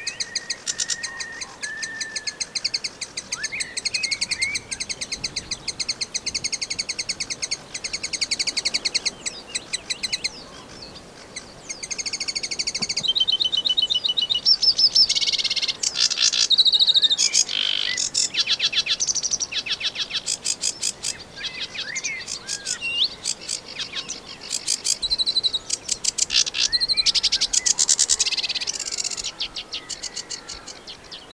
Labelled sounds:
Sedge Warbler (Acrocephalus schoenobaenus)
- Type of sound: song